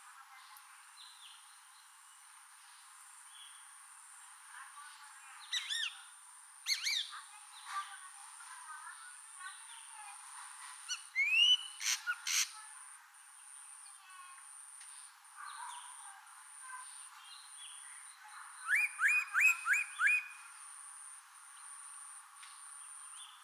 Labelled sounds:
White-bellied Drongo (Dicrurus caerulescens)